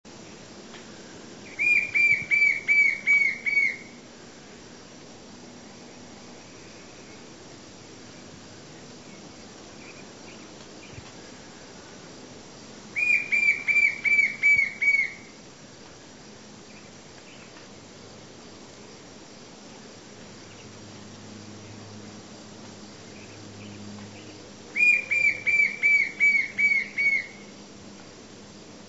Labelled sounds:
White-shouldered Fire-eye (Pyriglena leucoptera)
- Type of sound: song
- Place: Boraceia Biological Station, SP state, Brazil
- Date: 1993-07-08